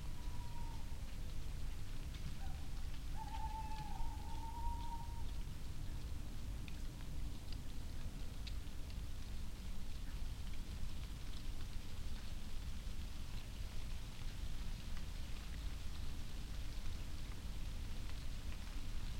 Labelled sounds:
Tawny Owl (Strix aluco)
- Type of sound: call